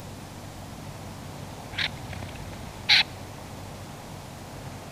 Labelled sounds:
Common Snipe (Gallinago gallinago)
- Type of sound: nocturnal flight call
- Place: Ireland (near Ballyvoge), Cork, County Cork, Ireland
- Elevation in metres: 50
- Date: 2021-08-30 03:00